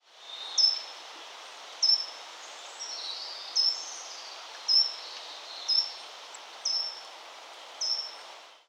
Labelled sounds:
Short-toed Treecreeper (Certhia brachydactyla)
- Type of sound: call
- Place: Xinzo, Brión, A Coruña, Galicia, Spain
- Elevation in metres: 100
- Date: 2022-04-12 13:30